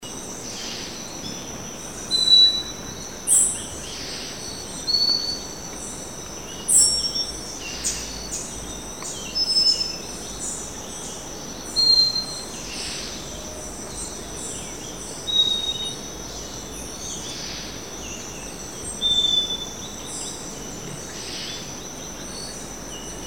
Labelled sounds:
Southern Nightingale-Wren (Microcerculus marginatus)
- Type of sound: song
- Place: Pichincha: Río Guaycuyacu, Ecuador
- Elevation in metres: 550
- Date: 2021-08-17 06:06